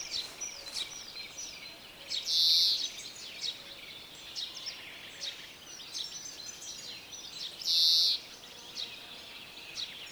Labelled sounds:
European Greenfinch (Chloris chloris)
- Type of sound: song